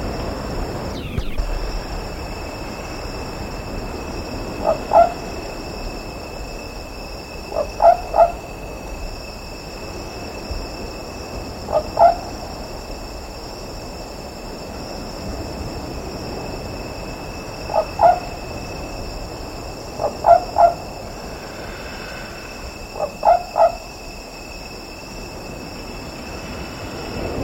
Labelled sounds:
Christmas Boobook (Ninox natalis)
- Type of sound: song